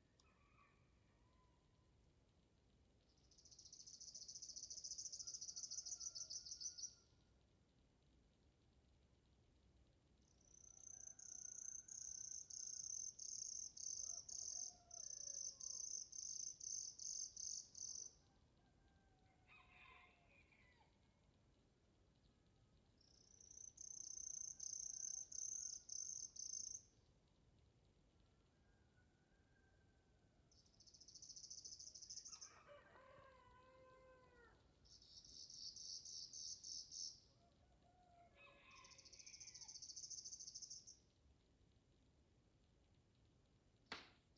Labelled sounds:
Cyprus Wheatear (Oenanthe cypriaca)
- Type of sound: song